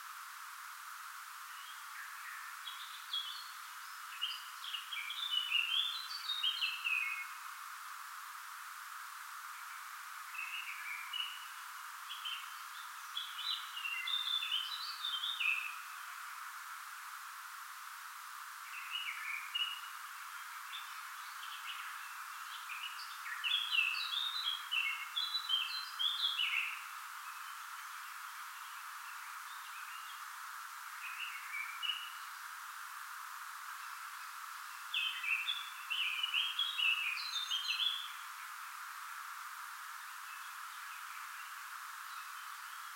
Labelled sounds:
Eurasian Blackcap (Sylvia atricapilla)
- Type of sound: song